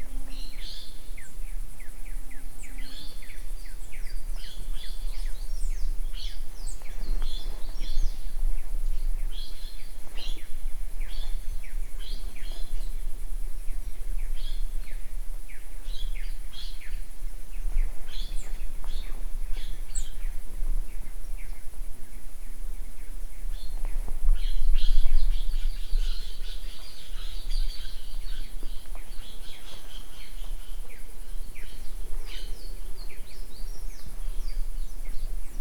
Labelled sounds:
Rusty-faced Parrot (Hapalopsittaca amazonina)
- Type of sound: song